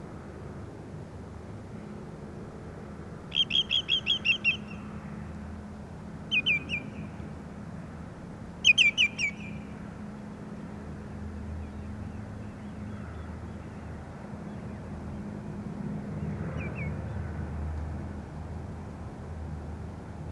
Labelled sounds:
Common Greenshank (Tringa nebularia)
- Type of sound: nocturnal flight call
- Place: Ballyvoge, Cork, County Cork, Ireland
- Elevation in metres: 50
- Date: 2022-01-29 18:35